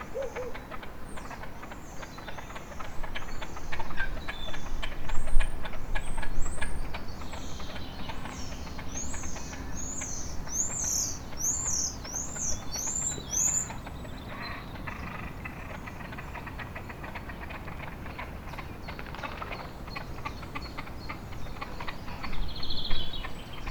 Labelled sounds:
Great Crested Grebe (Podiceps cristatus)
- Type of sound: call